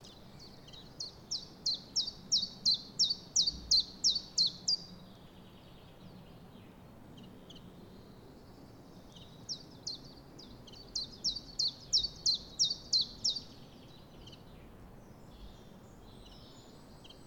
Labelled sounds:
Common Chiffchaff (Phylloscopus collybita)
- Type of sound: song
- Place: City of Canterbury (near Waltham), Kent, England, United Kingdom
- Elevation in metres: 120
- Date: 2022-04-28 11:30